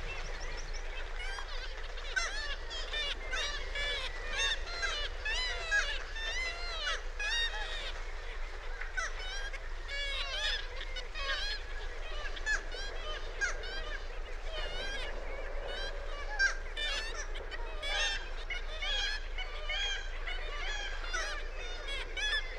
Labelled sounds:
Black-legged Kittiwake (Rissa tridactyla)
- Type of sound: call